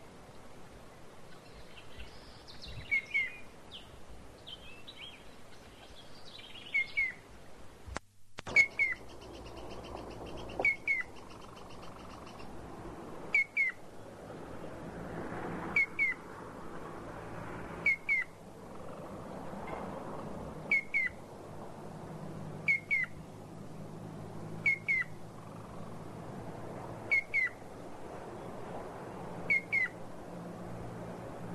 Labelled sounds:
Bolivian Antpitta (Grallaria cochabambae)